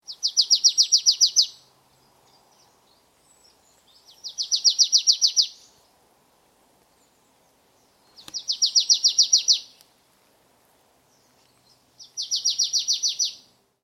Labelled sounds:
Marsh Tit (Poecile palustris)
- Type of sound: song
- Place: Ilmatsalu, Estonia
- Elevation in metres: 30
- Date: 2015-09-27 08:00
- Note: Noise removal w/ Audacity. Reacting to playback